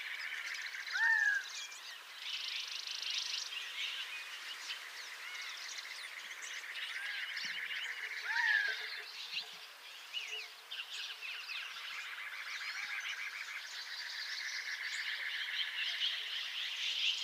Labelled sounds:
Chipping Sparrow (Spizella passerina)